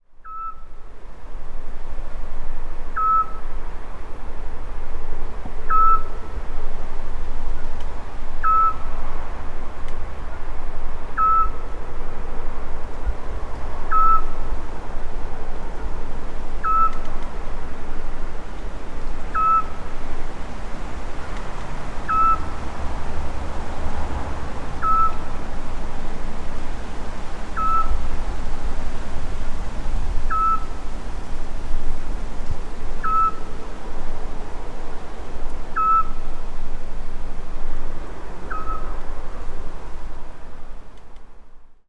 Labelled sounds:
Eurasian Scops Owl (Otus scops)
- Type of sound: song
- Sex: male
- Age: adult
- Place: Piaghja (near Oletta), Haute-Corse, Corse, France
- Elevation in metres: 70
- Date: 2022-03-12 20:30
- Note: Recorded with ME66 Sennheiser microphone and its windscreen and PM661 Marantz recorder, at about 30 meters from the bird